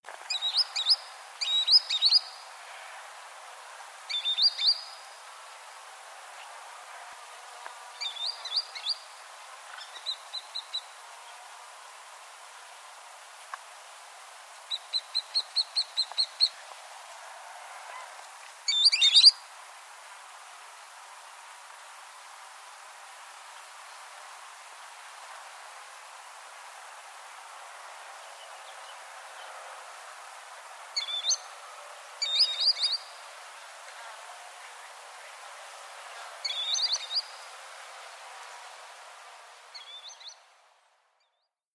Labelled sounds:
Green Sandpiper (Tringa ochropus)
- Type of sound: flight call
- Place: Müntschemier, Erlach District, Canton of Bern, Switzerland
- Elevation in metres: 440
- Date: 2017-07-31 11:00